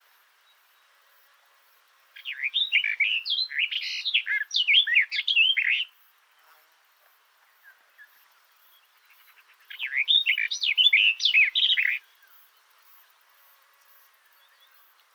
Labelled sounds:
Barred Warbler (Curruca nisoria)
- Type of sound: song
- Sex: male
- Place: Comuna Niculițel, Județul Tulcea, Romania
- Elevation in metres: 60
- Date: 2014-06-24 07:00